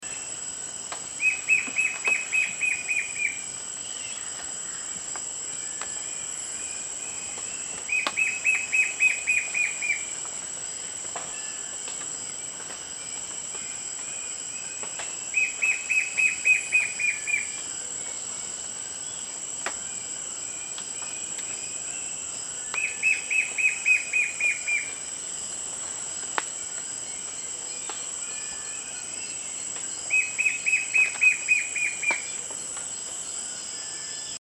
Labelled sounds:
East Amazonian Fire-eye (Pyriglena leuconota)
- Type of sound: call, song
- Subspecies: leuconota
- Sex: female, male
- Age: adult
- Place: Paragominas, State of Pará, Brazil
- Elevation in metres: 60
- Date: 2021-03-28 06:30